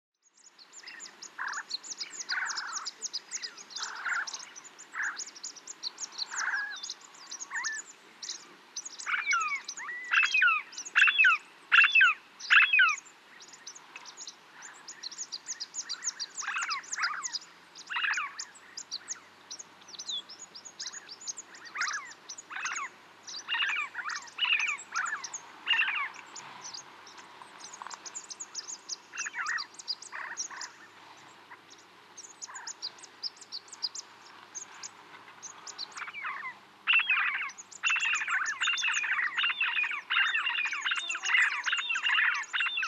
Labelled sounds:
Snow Partridge (Lerwa lerwa)
- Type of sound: call
- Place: Sela pass area, Arrunachal Pradesh, India
- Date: 2018-04-04 09:00